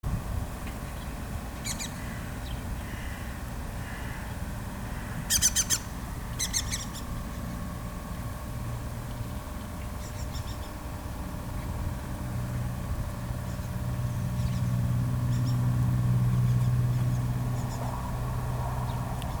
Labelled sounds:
Naumann's Thrush (Turdus naumanni)
- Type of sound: call
- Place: Ussuriysk, gorod Ussuriysk, Primorskiy kray, Russian Federation
- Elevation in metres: 30
- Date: 2017-12-13 10:30